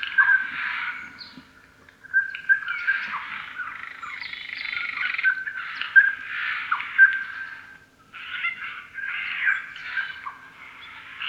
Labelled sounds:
Eurasian Jay (Garrulus glandarius)
- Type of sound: song